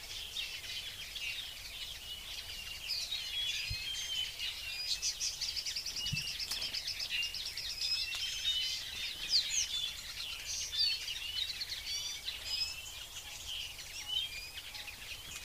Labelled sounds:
Common Linnet (Linaria cannabina)